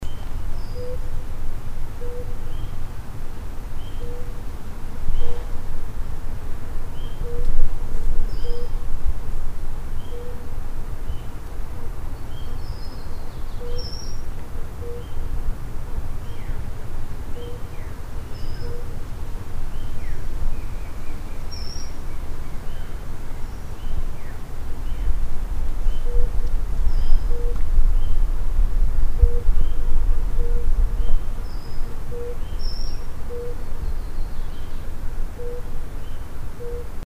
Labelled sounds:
Blue Ground Dove (Claravis pretiosa)
- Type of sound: song
- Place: San Isidro (Predio Corponor), vereda El Tabiro, San Cayetano, Norte de Santander, Colombia
- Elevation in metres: 380
- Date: 2009-12-16 07:00
- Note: BSA 715